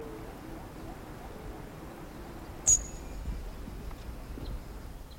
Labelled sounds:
Ashy Flowerpecker (Dicaeum vulneratum)
- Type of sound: call
- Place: Ambon: Tulehu Ayepennis, the hot springs, Indonesia
- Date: 1998-03-06